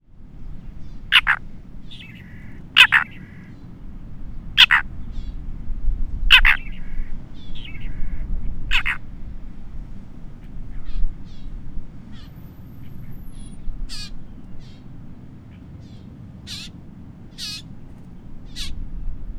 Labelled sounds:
Espanola Mockingbird (Mimus macdonaldi)
- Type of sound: call
- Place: Espanola, Galapagos, Ecuador
- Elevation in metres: 120
- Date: 2024-02-27 17:17